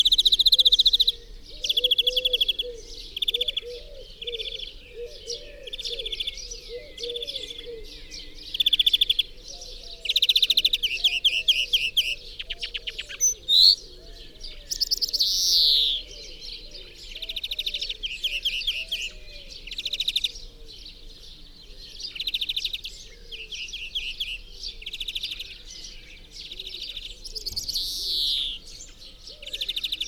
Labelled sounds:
European Greenfinch (Chloris chloris)
- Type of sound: song
- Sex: male
- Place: Ryedale District (near Helperthorpe), North Yorkshire, England, United Kingdom
- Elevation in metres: 80
- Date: 2013-05-04 05:34
- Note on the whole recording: Greenfinch song ... not filtered ... parabolic